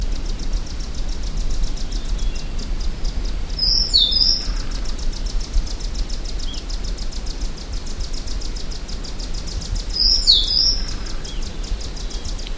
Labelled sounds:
Chinese Shortwing (Brachypteryx sinensis)
- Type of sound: call
- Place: Hunan province, Ba Da Gong Shan, China
- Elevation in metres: 1800
- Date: 2010-06-04